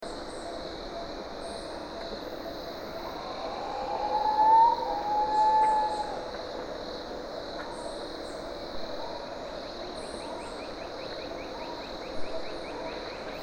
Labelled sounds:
Philippine Pitta (Erythropitta erythrogaster)
- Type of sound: song
- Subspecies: erythrogaster
- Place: PICOP, Bislig, Mindanao, Philippines
- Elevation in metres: 160
- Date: 2001-02-10 08:11